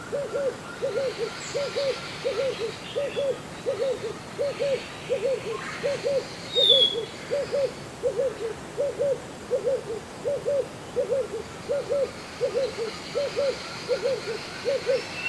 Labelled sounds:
Red-eyed Dove (Streptopelia semitorquata)
- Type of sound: song
- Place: Kataba1 (near Kafountine), Bignona, Ziguinchor Region, Senegal
- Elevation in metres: 10
- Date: 2023-12-12 09:00